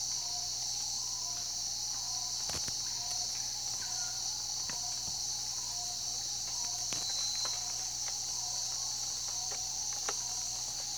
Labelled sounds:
Marbled Wood Quail (Odontophorus gujanensis)